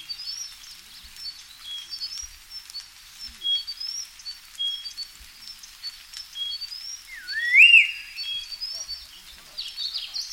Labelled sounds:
Red-winged Laughingthrush (Trochalopteron formosum)
- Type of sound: song